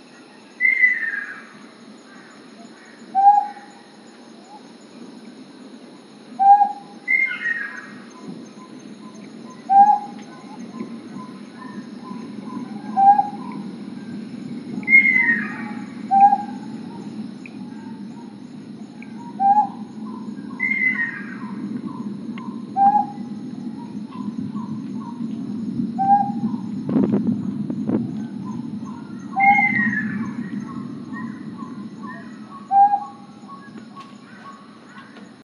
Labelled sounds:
Ryukyu Scops Owl (Otus elegans)
- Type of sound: song